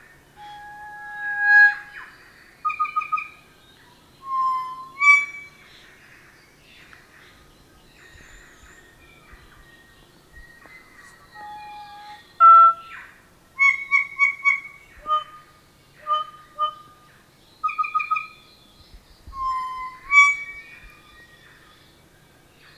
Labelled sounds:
North Island Kokako (Callaeas wilsoni)